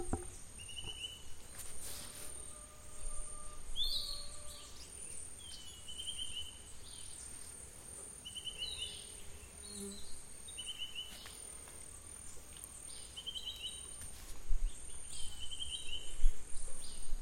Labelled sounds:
Piratic Flycatcher (Legatus leucophaius)
- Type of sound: song
- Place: vereda Pajonal, Anorí, Antioquia, Colombia
- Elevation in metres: 900
- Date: 2016-04-07 08:00
- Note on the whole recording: Same individual than in the recording XC332142